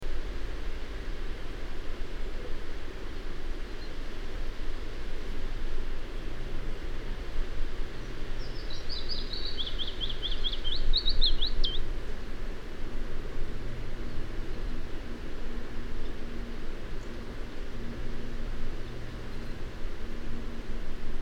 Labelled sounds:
Common Chiffchaff (Phylloscopus collybita)
- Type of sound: song
- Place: Tärnan, Uppland, Sweden
- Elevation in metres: 0
- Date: 2006-07-04 10:15